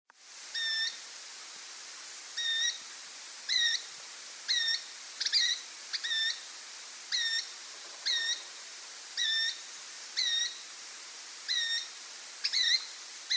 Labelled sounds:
White-lored Spinetail (Synallaxis albilora)
- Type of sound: call
- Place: Chiquitos Province, Santa Cruz Department, Bolivia
- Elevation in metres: 300
- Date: 1999-07-16 06:30
- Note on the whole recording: A bird that approached on its own about 1m up in deciduous tropical woodland